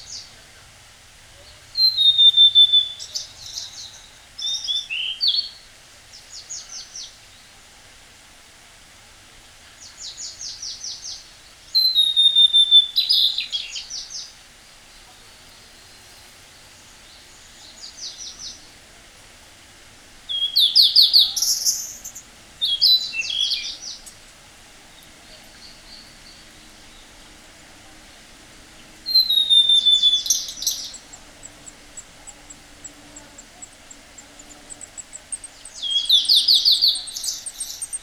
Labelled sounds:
Blue-and-white Flycatcher (Cyanoptila cyanomelana)
- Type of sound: song